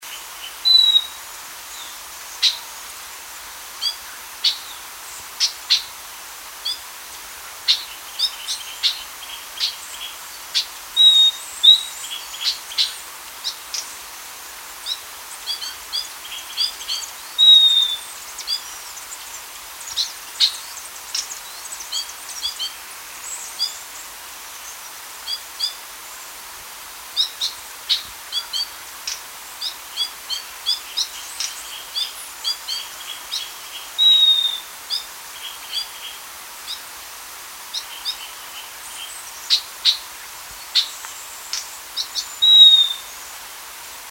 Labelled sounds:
Yellow-collared Chlorophonia (Chlorophonia flavirostris)
- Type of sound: call?
- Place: Tandayapa Valley, Pichincha, Ecuador
- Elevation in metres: 1980
- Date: 2000-12-07 11:00